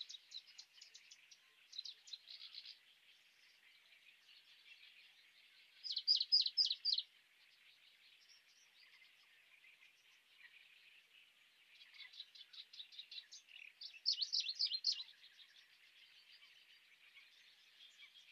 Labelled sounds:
Black-browed Reed Warbler (Acrocephalus bistrigiceps)
- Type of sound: song